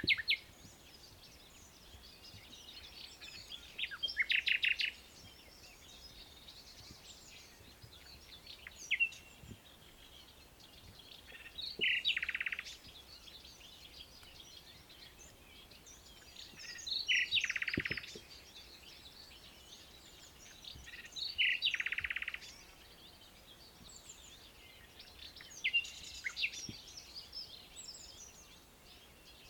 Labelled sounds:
Common Nightingale (Luscinia megarhynchos)
- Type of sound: song